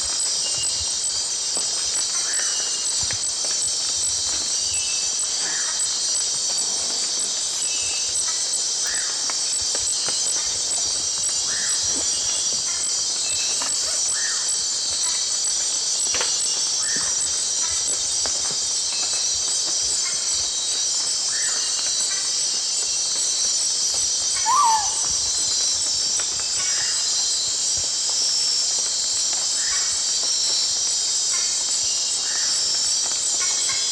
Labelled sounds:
Spectacled Owl (Pulsatrix perspicillata)
- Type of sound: call